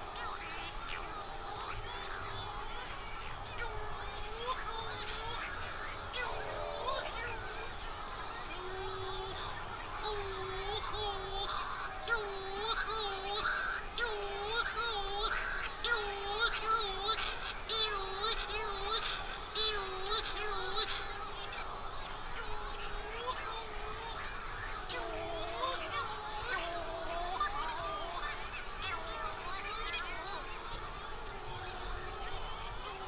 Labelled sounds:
Scopoli's Shearwater (Calonectris diomedea)
- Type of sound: song